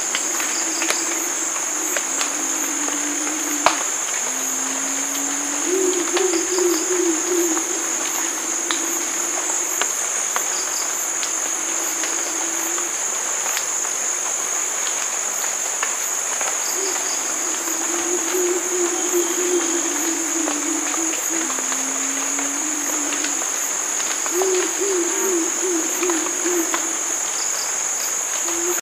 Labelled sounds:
Spectacled Imperial Pigeon (Ducula perspicillata)
- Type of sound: song